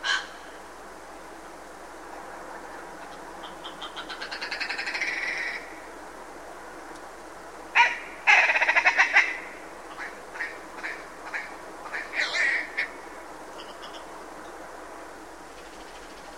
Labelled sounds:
Willow Ptarmigan (Lagopus lagopus)
- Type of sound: song